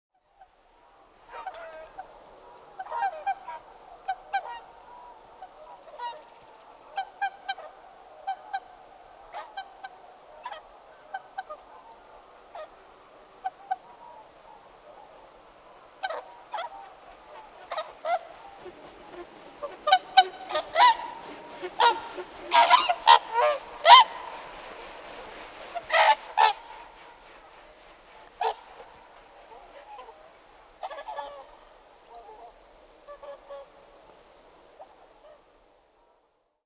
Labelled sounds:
Whooper Swan (Cygnus cygnus)
- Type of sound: flight call
- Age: adult, juvenile
- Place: Løgstrup, Viborg Municipality, Central Denmark Region, Denmark
- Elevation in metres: 0
- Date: 2022-12-11 15:58